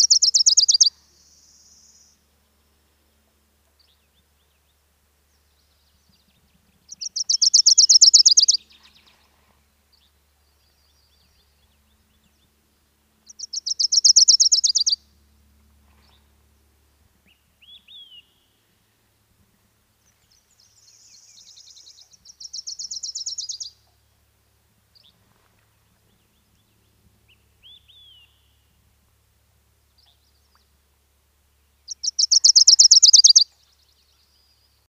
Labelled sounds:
Wilson's Warbler (Cardellina pusilla)
- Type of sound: song